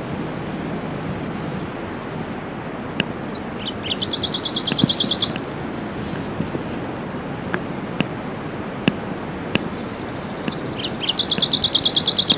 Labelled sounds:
Barratt's Warbler (Bradypterus barratti)
- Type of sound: call